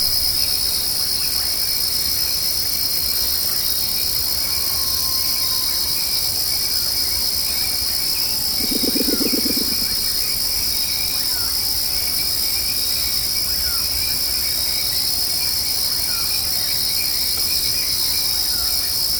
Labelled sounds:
Tawny-browed Owl (Pulsatrix koeniswaldiana)
- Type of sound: song
- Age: adult
- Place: Tacuaruzú, departamento Candelaria, Misiones, Argentina
- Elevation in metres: 120
- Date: 2019-09-30 23:40
- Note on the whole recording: Camino vecinal con mogotes y remanentes de selvas en galerías, rodeadas de campos